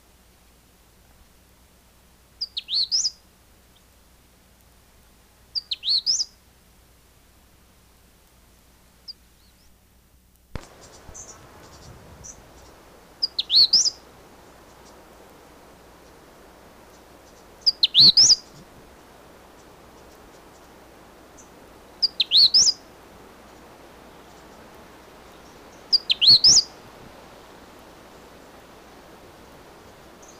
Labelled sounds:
Eastern Bristlebird (Dasyornis brachypterus)